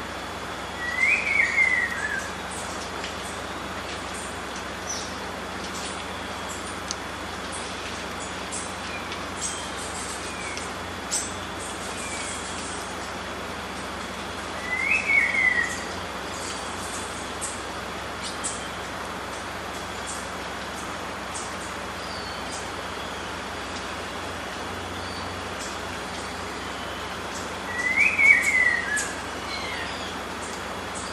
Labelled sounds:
Slate-colored Grosbeak (Saltator grossus)
- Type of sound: song